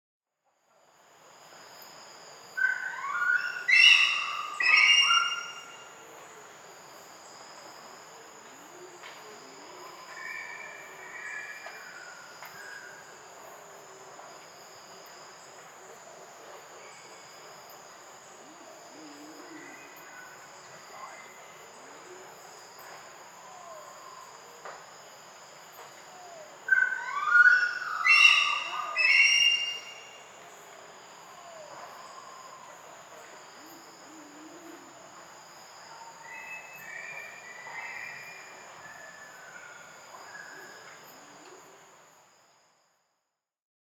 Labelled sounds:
Dusky Megapode (Megapodius freycinet)
- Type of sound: song
- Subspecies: quoyii
- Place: Weda, Central Halmahera, North Maluku, Indonesia
- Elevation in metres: 80
- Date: 2019-09-01 08:00